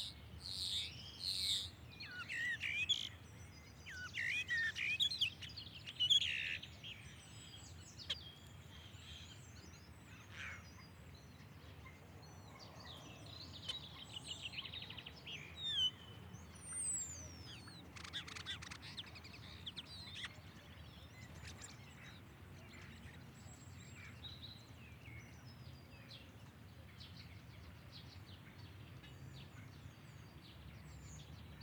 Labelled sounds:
Common Starling (Sturnus vulgaris)
- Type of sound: song